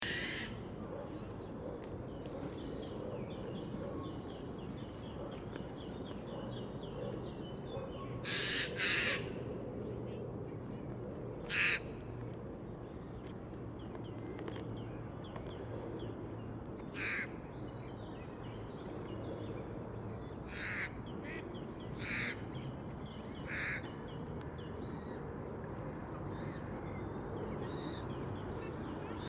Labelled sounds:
Eurasian Jay (Garrulus glandarius)
- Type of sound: display
- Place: London Borough of Tower Hamlets (near London), Greater London, England, United Kingdom
- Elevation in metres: 10
- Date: 2018-05-05 08:30